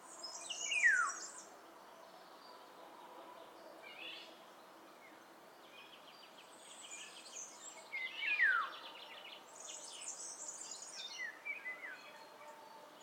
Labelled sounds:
Eurasian Golden Oriole (Oriolus oriolus)